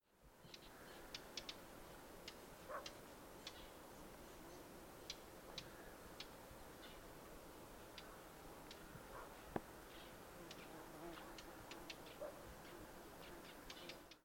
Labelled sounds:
Sykes's Warbler (Iduna rama)
- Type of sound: call
- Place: near Bel-Tam yurt camp, Tong, Issyk-Kul Region, Kyrgyzstan
- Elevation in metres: 1600
- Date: 2019-07-30 07:30
- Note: At least two birds giving quiet ticking calls, whilst moving through low grassy scrub on edge of small orchard. Same birds as featured in XC494859